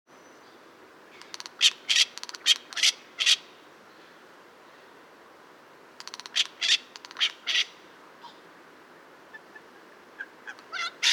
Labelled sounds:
Little Wattlebird (Anthochaera chrysoptera)
- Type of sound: song
- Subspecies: tasmanica
- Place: Australia Hobart botanical garden, Tas, Australia
- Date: 2012-01-03 18:11